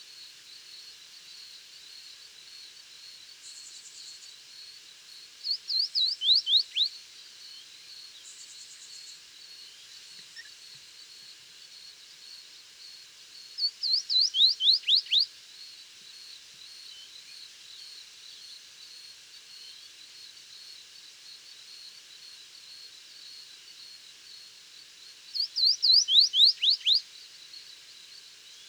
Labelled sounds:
Cinnamon-rumped Seedeater (Sporophila torqueola)
- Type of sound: song